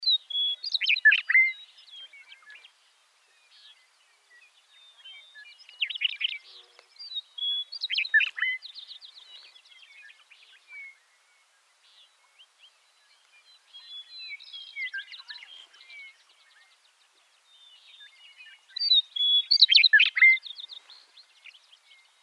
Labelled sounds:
Western Meadowlark (Sturnella neglecta)
- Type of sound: song
- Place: Grasslands National Park of Canada (near Val Marie), Division No. 4, Saskatchewan, Canada
- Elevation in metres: 800
- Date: 2014-06-06 21:35